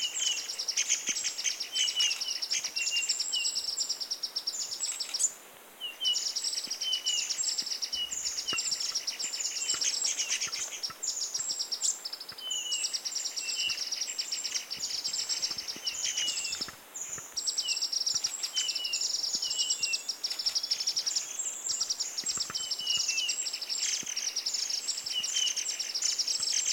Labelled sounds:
Grey-headed Bullfinch (Pyrrhula erythaca)
- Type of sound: song